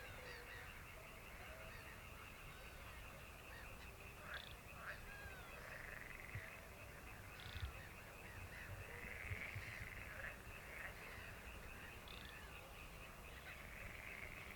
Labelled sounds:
Baillon's Crake (Zapornia pusilla)
- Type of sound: song